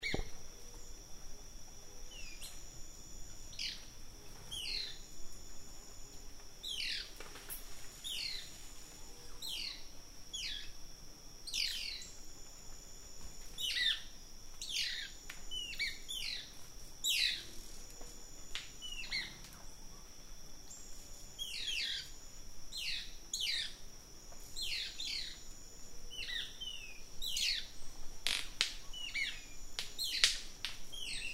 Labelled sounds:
Golden-collared Manakin (Manacus vitellinus)
- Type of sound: call, song
- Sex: male
- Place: San Onofre, Sucre, Colombia
- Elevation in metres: 130
- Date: 2017-01-21 07:00
- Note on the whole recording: En lek